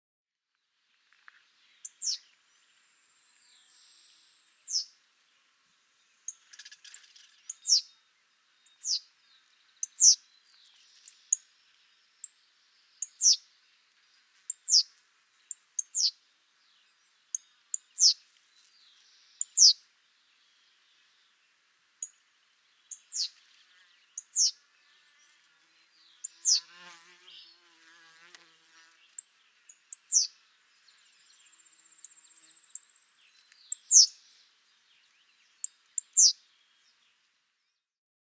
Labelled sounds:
Fulvous-headed Brushfinch (Atlapetes fulviceps)
- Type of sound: call
- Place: Potreros de Yala, Jujuy, Argentina
- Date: 2013-10-19 09:00